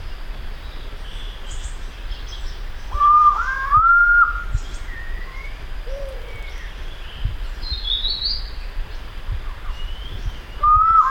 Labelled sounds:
Sumatran Ground Cuckoo (Carpococcyx viridis)
- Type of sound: call
- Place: Way Titias, Bukit Barisan Selatan NP, Lampung, Sumatra, Indonesia
- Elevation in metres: 700
- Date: 2014-09-04 11:04
- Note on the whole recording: Pair duetting. The second, more distant bird, seems to echo the call of the first one